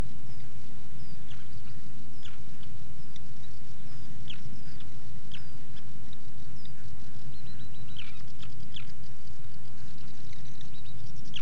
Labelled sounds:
Roseate Tern (Sterna dougallii)
- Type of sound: flight call
- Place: Tacumshane, Wexford, County Wexford, Ireland
- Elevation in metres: 0
- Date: 2022-06-15 07:30